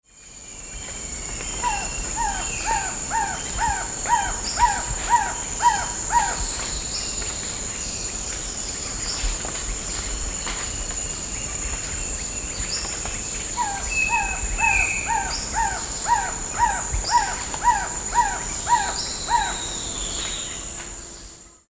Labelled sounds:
Choco Trogon (Trogon comptus)
- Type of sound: song
- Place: Esmeraldas: Playa de Oro, village and vicinity, Río Santiago, Ecuador
- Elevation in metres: 90
- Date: 1997-04-26